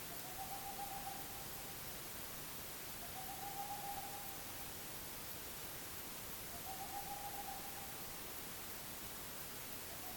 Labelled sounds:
Boreal Owl (Aegolius funereus)